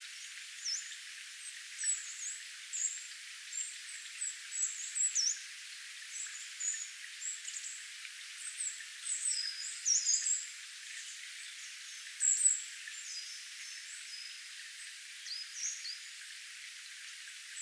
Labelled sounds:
Coal Tit (Periparus ater)
- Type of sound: call
- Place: Siebentischwald, Augsburg, Bavarian Swabia, Bavaria, Germany
- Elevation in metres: 500
- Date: 2014-08-28 07:30